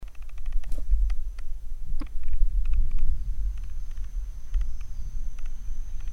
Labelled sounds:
White-tailed Nightjar (Hydropsalis cayennensis)
- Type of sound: call, clicking call notes
- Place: La Pedregoza, Puerto Carreño, Vichada, Colombia
- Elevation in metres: 60
- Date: 2013-01-09 04:50